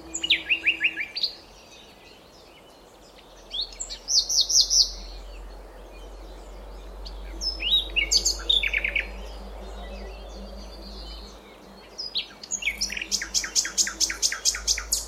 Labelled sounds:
Common Nightingale (Luscinia megarhynchos)
- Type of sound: song